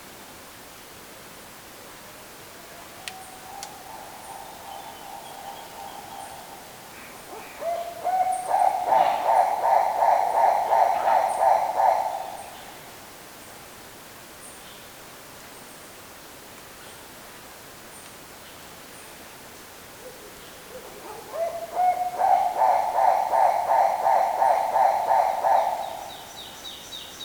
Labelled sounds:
Livingstone's Turaco (Tauraco livingstonii)
- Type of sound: song